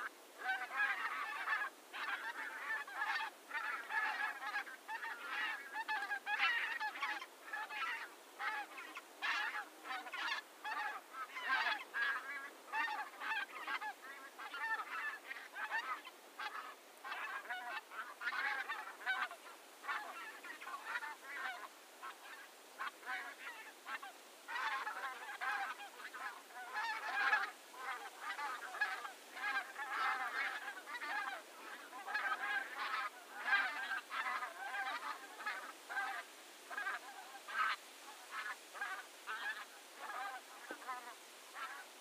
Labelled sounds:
Tundra Bean Goose (Anser serrirostris)
- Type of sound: flight call